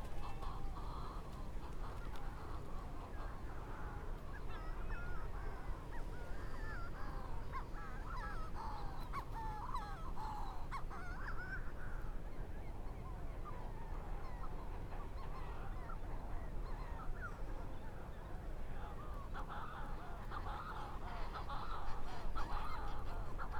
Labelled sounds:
Manx Shearwater (Puffinus puffinus)
- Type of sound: call